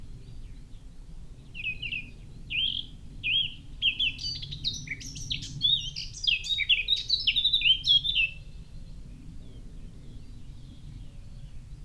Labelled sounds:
Eurasian Blackcap (Sylvia atricapilla)
- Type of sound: song
- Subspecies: atricapilla
- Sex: male
- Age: adult
- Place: Ryedale District (near West Heslerton), North Yorkshire, England, United Kingdom
- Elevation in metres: 130
- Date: 2021-05-12 06:07
- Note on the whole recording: Blackcap song ... xlr SASS on tripod to Zoom H5 ... extended non attended recording ... time edited ... background noise